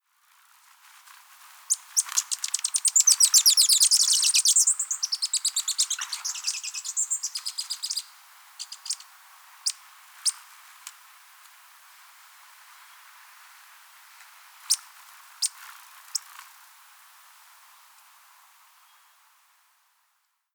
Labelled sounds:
Andean Hillstar (Oreotrochilus estella)
- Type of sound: call, flight call
- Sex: male
- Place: Putre, XV Region, Chile
- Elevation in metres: 3500
- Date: 2019-08-01 06:30
- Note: A pair of male Andean Hillstar fighting a perch